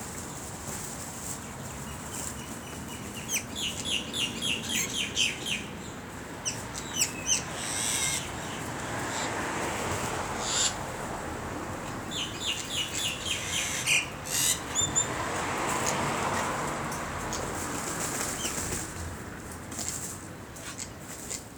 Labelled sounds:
Common Myna (Acridotheres tristis)
- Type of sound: song